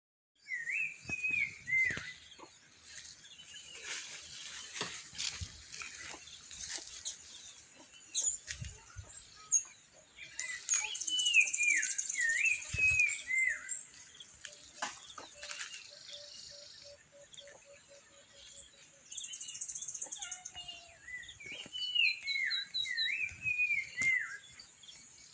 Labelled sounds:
Black-crowned Tchagra (Tchagra senegalus)
- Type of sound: song
- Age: adult
- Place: Handeni, Tanga Region, Tanzania
- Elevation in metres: 700
- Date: 2021-04-13
- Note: recorded by daudi peter